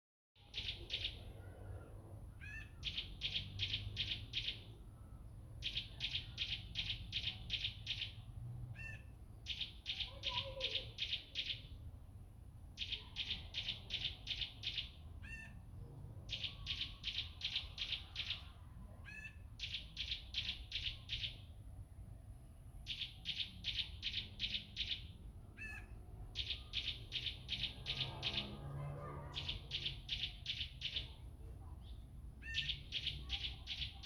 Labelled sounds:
Grey-backed Camaroptera (Camaroptera brevicaudata)
- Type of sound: call
- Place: Malewa, Naivasha, Nakuru County, Kenya
- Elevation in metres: 1900
- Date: 2021-05-20